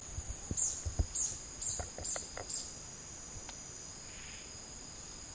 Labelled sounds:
Yellow-margined Flatbill (Tolmomyias flavotectus)
- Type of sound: song
- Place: Peñalosa (Lloró), Chocó, Colombia
- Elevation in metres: 60
- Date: 2014-12-19 14:43
- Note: Dense wet forest, this might be a flycatcher